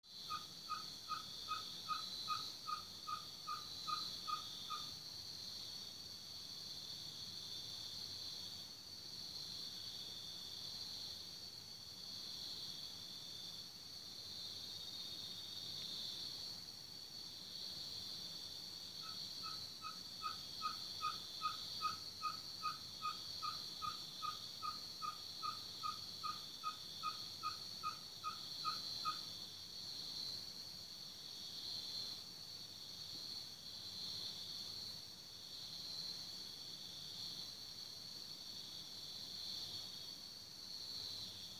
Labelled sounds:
Ferruginous Pygmy Owl (Glaucidium brasilianum)
- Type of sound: song
- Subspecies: ucayalae
- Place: Puerto Asís, Puerto Asís, Putumayo, Colombia
- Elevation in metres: 260
- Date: 2016-08-30 00:45